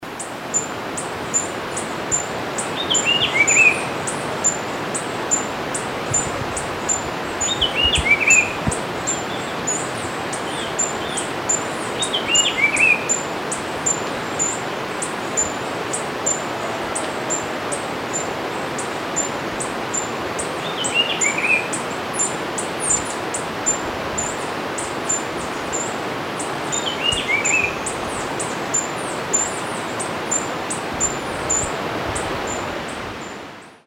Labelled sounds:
Tawny-bellied Hermit (Phaethornis syrmatophorus)
- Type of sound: song
- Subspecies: syrmatophorus
- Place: Carchi: Maldonado road, Ecuador
- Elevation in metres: 1550
- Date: 2002-02-02 07:05